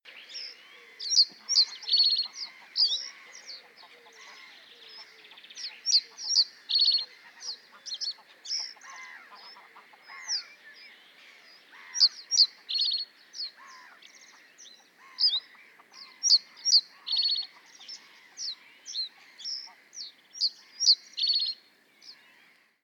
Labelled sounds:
Common Reed Bunting (Emberiza schoeniclus)
- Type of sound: song
- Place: Fullerö naturreservat, Västerås, Sweden
- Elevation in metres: 20
- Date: 2015-04-11 06:33
- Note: Song and calls from a bird hidden in the reed